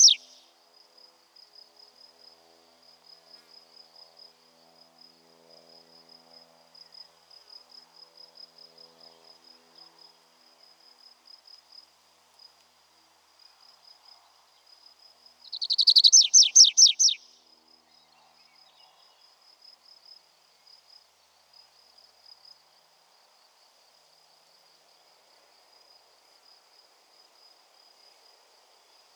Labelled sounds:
Tree Pipit (Anthus trivialis)
- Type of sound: song